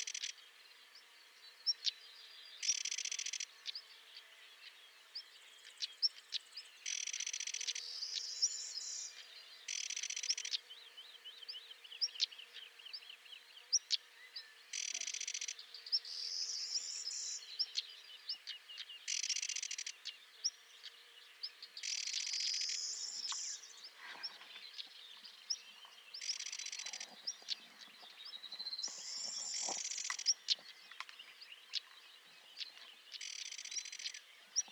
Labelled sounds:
Spectacled Warbler (Curruca conspicillata)